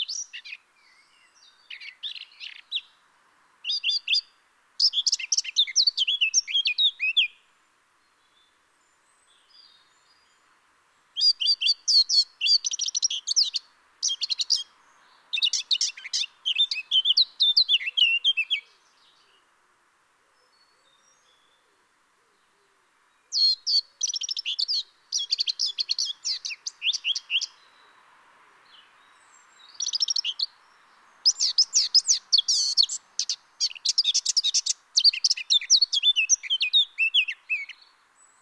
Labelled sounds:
Eurasian Blackcap (Sylvia atricapilla)
- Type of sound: song